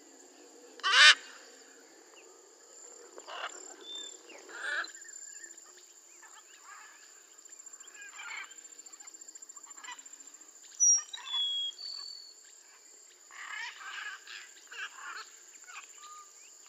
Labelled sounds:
Blue-and-yellow Macaw (Ara ararauna)
- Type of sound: call